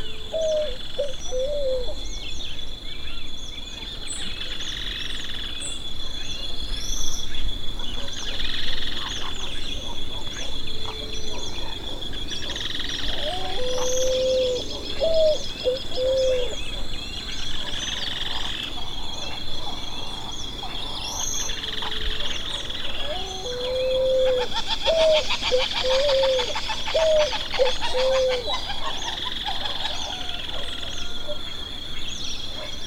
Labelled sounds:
Picazuro Pigeon (Patagioenas picazuro)
- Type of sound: song